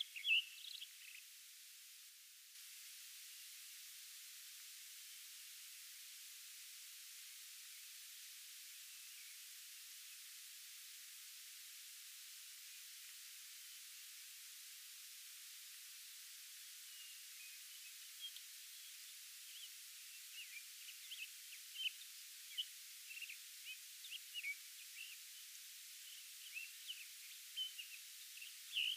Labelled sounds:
Townsend's Solitaire (Myadestes townsendi)
- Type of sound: flight song